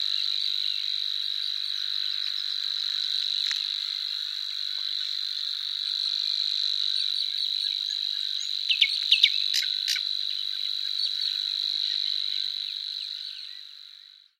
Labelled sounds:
Thrush Nightingale (Luscinia luscinia)
- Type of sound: call